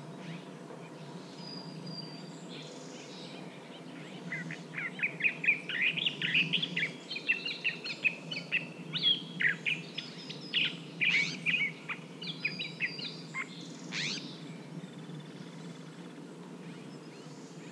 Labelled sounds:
California Thrasher (Toxostoma redivivum)
- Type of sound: song